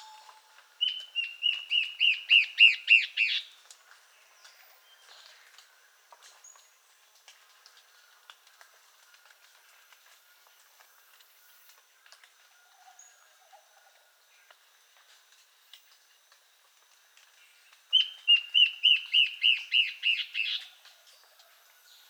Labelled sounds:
Peruvian Warbling Antbird (Hypocnemis peruviana)
- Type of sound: song
- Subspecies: peruviana
- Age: adult
- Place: Desvelo, near Pampa San Lorenzo, Beni, Bolivia
- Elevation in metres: 150
- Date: 2023-10-18 07:09